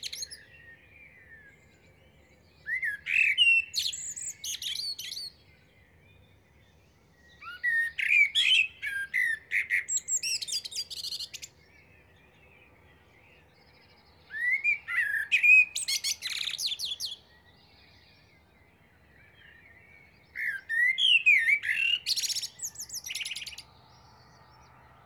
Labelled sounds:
Common Blackbird (Turdus merula)
- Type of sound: song